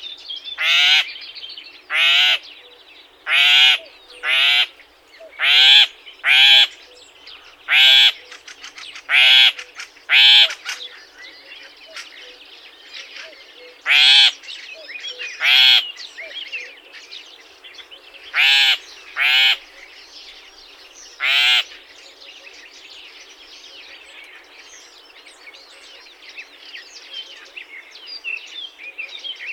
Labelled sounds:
Great Grey Shrike (Lanius excubitor)